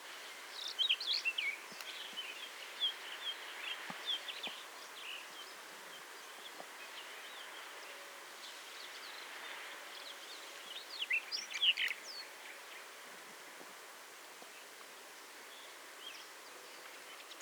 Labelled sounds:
Blue Rock Thrush (Monticola solitarius)
- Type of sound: song
- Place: Port-Vendres, Pyrénées-Orientales, Occitanie, France
- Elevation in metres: 40
- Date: 2018-05-20 06:00